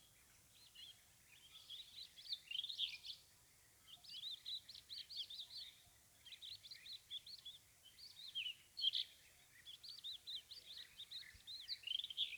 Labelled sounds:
Rufous-tailed Scrub Robin (Cercotrichas galactotes)
- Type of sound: song